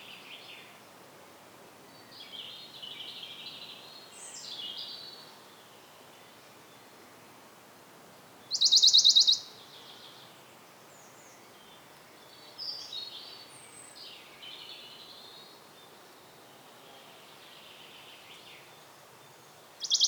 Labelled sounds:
Western Bonelli's Warbler (Phylloscopus bonelli)
- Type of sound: song